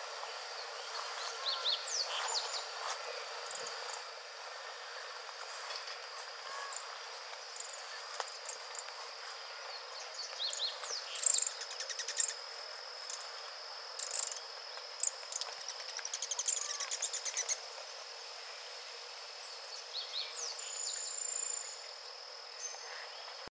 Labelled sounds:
Ochre-collared Piculet (Picumnus temminckii)